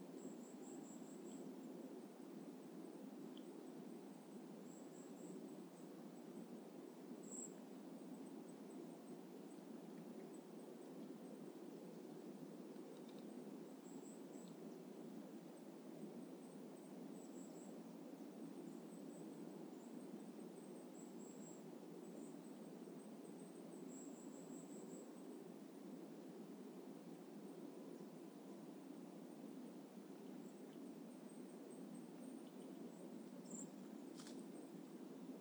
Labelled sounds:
Marsh Tit (Poecile palustris)
- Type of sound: call